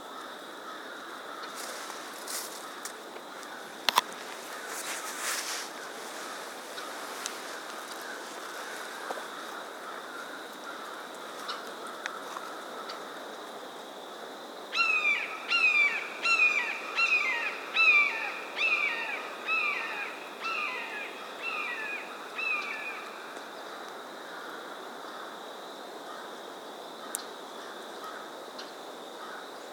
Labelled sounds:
Red-shouldered Hawk (Buteo lineatus)
- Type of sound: call